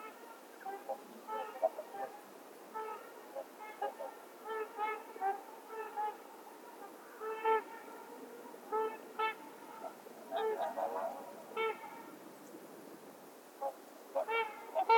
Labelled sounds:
Trumpeter Swan (Cygnus buccinator)